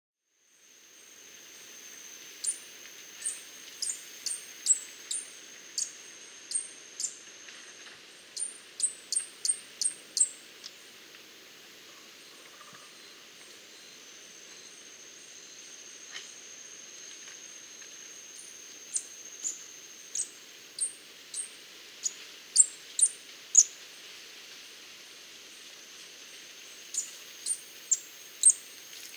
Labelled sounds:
Rufous-tailed Hummingbird (Amazilia tzacatl)
- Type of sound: song
- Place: Pipeline road, Panama
- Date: 2015-02-21 17:00